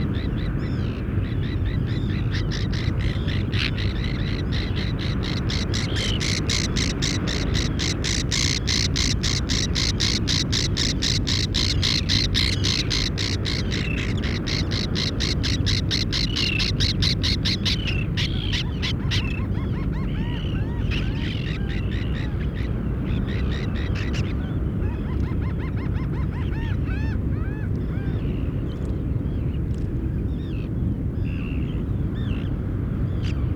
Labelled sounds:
Common Tern (Sterna hirundo)
- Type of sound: call